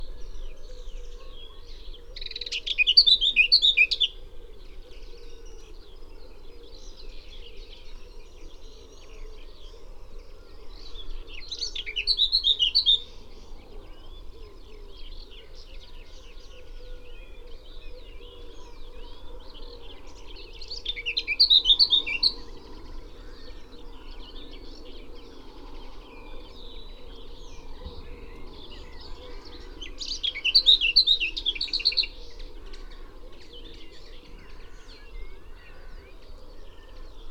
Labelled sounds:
Lesser Whitethroat (Curruca curruca)
- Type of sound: song
- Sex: male
- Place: Ryedale District (near Helperthorpe), North Yorkshire, England, United Kingdom
- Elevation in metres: 80
- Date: 2009-05-17 05:26